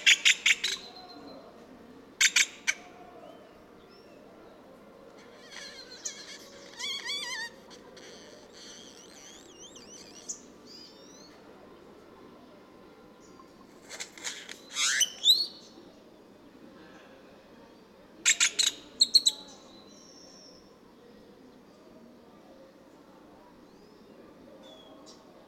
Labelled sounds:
Great-tailed Grackle (Quiscalus mexicanus)